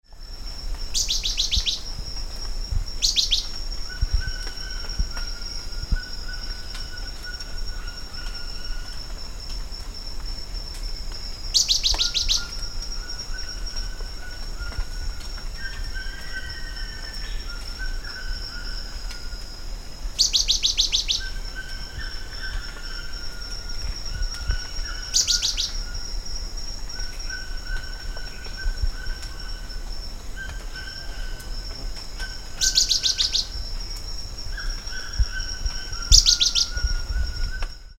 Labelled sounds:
Spot-backed Antbird (Hylophylax naevius)
- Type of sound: call
- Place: ARCC, Madre de Dios, Peru
- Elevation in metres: 200
- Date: 2011-04-14 5:50
- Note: Probably male (seen poorly)